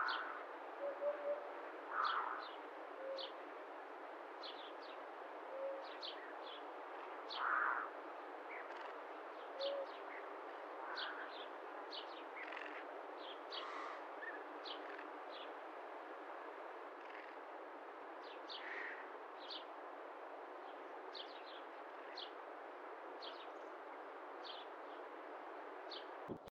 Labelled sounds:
Eurasian Hoopoe (Upupa epops)